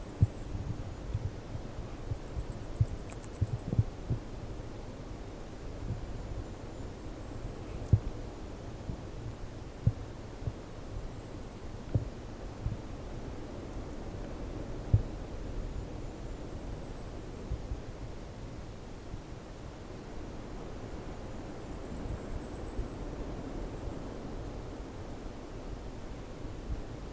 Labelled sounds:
Blackpoll Warbler (Setophaga striata)
- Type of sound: song
- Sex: male
- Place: Seal Island, Yarmouth County, Nova Scotia, Canada
- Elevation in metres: 10
- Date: 2016-06-04 10:20
- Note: Recorded on Seal Island. GAGB